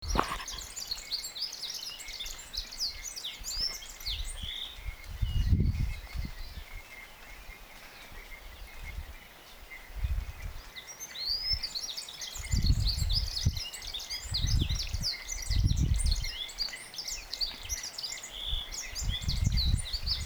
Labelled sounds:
Cape Canary (Serinus canicollis)
- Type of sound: call
- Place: Mountain Yacht Club, Haenertsburg, Limpopo, South Africa
- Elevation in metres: 1400
- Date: 2022-11-12 08:30